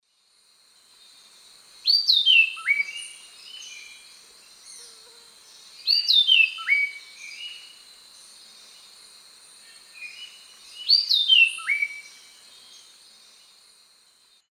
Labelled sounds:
White-breasted Wood Wren (Henicorhina leucosticta)
- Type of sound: song
- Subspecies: inornata
- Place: Esmeraldas: Playa de Oro, village and vicinity, Río Santiago, Ecuador
- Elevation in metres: 80
- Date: 1997-11-25